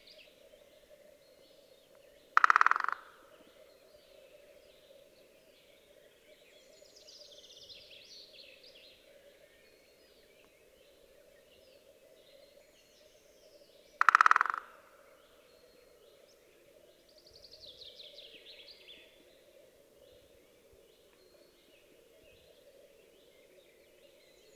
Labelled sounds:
Great Spotted Woodpecker (Dendrocopos major)
- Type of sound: drumming